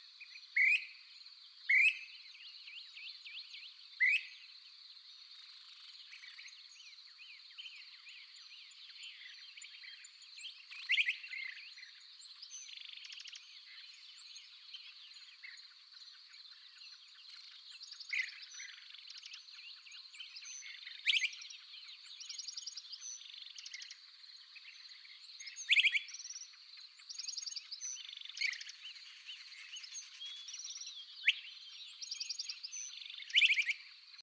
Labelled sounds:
Brown-crested Flycatcher (Myiarchus tyrannulus)
- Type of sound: call